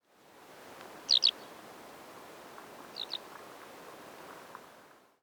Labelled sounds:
Eurasian Skylark (Alauda arvensis)
- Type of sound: flight call
- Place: Sääre, Torgu vald, Saaremaa, Estonia
- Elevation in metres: 10
- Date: 2023-10-24 09:30